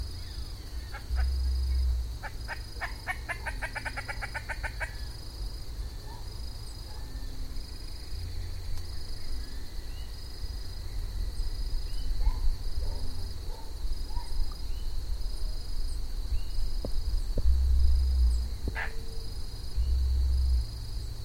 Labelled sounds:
Henna-capped Foliage-gleaner (Clibanornis rectirostris)
- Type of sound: flight call, song
- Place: Bonfinópolis, Bonfinópolis, Goiás, Brazil
- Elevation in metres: 900
- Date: 2015-06-20 07:30
- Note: in cerradão woodland